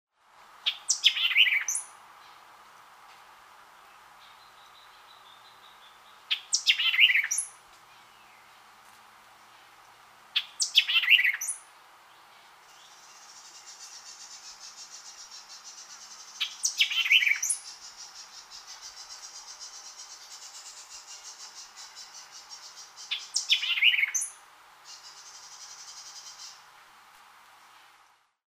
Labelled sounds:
White-eyed Vireo (Vireo griseus)
- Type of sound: call, song
- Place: Key Largo Dagny Johnson Hammock Botanical SP, Monroe County, Florida, United States
- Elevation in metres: 0
- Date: 2014-05-23 16:49